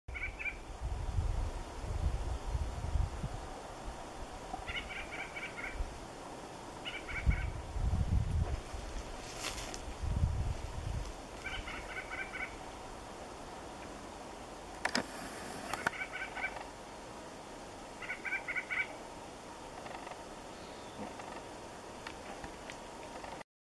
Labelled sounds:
White-breasted Nuthatch (Sitta carolinensis)
- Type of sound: call
- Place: Hualapai Mountains, Mohave County, Arizona, United States
- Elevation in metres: 2200
- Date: 2014-07-19 09:00